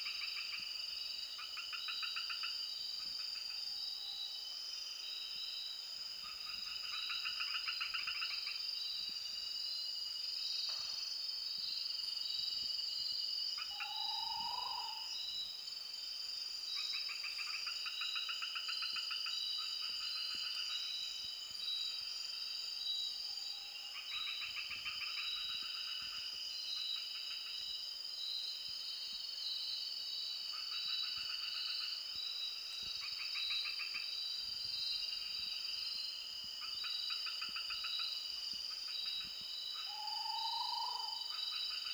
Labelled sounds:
Banggai Scops Owl (Otus mendeni)